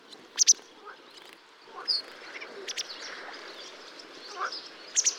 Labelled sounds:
White Wagtail (Motacilla alba)
- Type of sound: call
- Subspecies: personata
- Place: Rybache, Kazakhstan
- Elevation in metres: 356
- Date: 2011-05-26 13:49